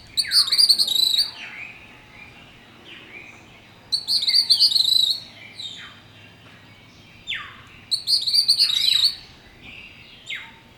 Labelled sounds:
Grey Kingbird (Tyrannus dominicensis)